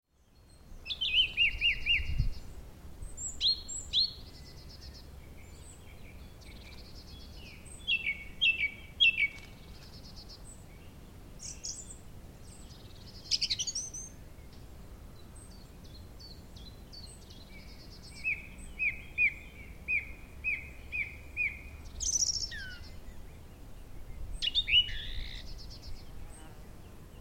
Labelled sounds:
Song Thrush (Turdus philomelos)
- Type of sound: song
- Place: Monte Comun, Verona, Veneto, Italy
- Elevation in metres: 750
- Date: 2009-05-01 07:00